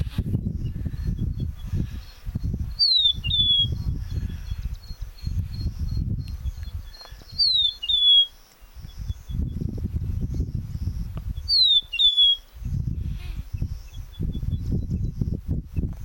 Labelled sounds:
Rufous-naped Lark (Mirafra africana)